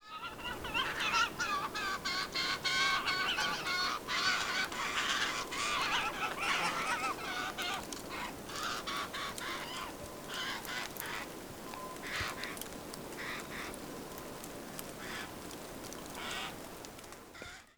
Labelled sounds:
Eurasian Jay (Garrulus glandarius)
- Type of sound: call
- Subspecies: fasciatus
- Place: Monton de Trigo, Segovia, Castilla y León, Spain
- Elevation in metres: 2000
- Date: 2016-08-15 20:45